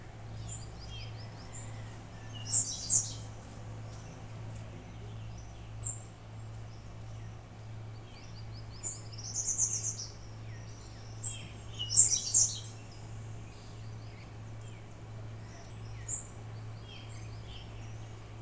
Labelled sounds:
Black-faced Grassquit (Melanospiza bicolor)
- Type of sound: song
- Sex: male
- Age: adult
- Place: CIEZA UNEFM, Miranda, Falcón, Venezuela
- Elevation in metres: 20
- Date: 2023-11-09 08:30